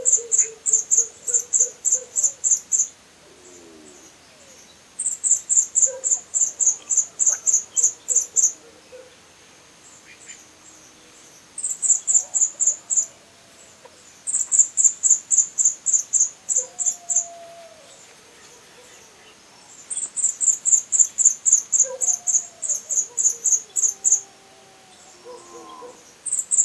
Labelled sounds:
Glittering-throated Emerald (Chionomesa fimbriata)
- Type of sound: song